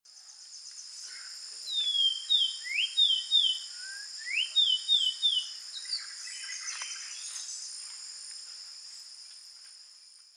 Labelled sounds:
Chestnut-breasted Nigrita (Nigrita bicolor)
- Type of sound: song
- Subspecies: bicolor
- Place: Parc National de la Forêt du Banco, Abidjan, Ivory Coast
- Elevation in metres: 30
- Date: 2019-11-24 08:00